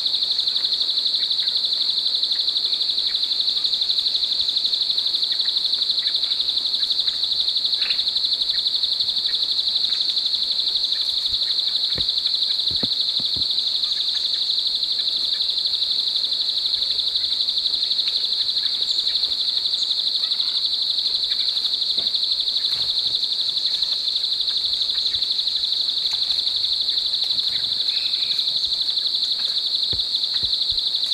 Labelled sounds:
Tanzanian Illadopsis (Illadopsis distans)
- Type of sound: call